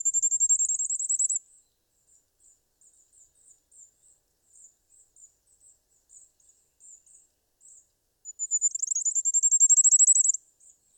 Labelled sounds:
Common Firecrest (Regulus ignicapilla)
- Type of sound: song
- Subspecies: ignicapilla
- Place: Saint-Bauzille-de-Putois, Hérault, Occitanie, France
- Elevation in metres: 280
- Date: 2019-05-12 11:30
- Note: wildtronic mono amplified TAscam DR05